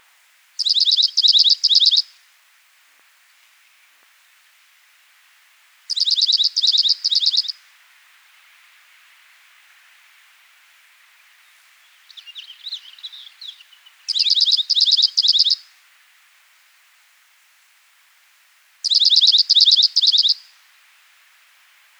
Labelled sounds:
Dark-eyed Junco (Junco hyemalis)
- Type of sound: song
- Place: Dawson Canyon, Kittitas County, Washington, United States
- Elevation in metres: 1000
- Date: 2022-06-13 09:02
- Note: Bird near road in thick brush